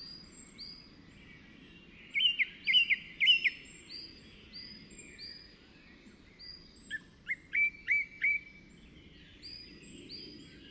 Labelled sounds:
Song Thrush (Turdus philomelos)
- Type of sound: song